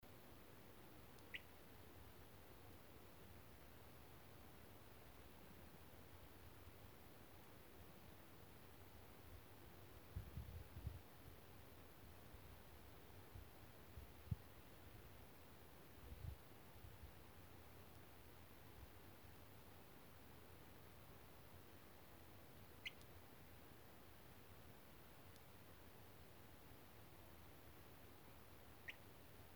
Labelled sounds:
White-tailed Shrike-Tyrant (Agriornis albicauda)
- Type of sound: call, song
- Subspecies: pollens
- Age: adult
- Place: Andes (near Llacao), Cuenca, Azuay, Ecuador
- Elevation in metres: 2500
- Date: 2019-10-20 09:00